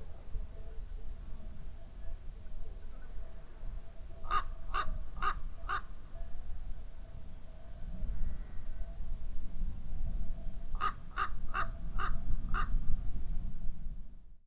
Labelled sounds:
Northern Raven (Corvus corax)
- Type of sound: call